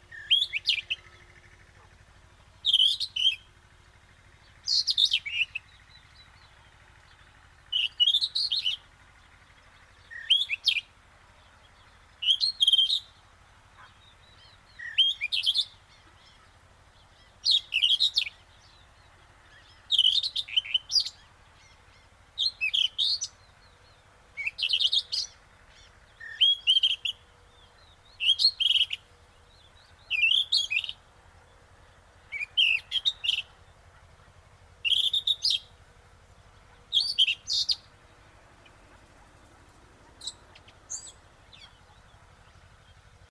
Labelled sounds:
Rufous-tailed Scrub Robin (Cercotrichas galactotes)